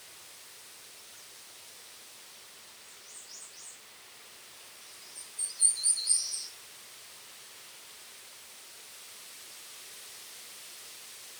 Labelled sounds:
Blackpoll Warbler (Setophaga striata)
- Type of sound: song